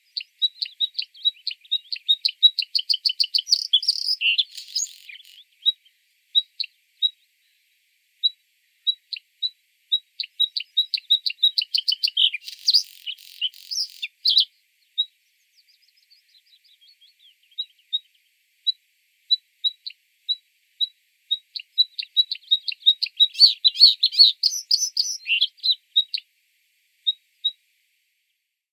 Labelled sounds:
Bluethroat (Luscinia svecica)
- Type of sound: song